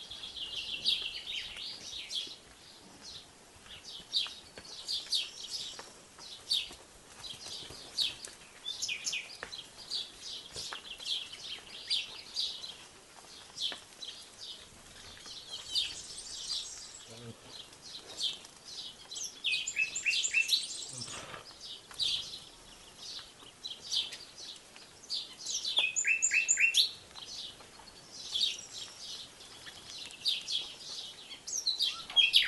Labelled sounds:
House Sparrow (Passer domesticus)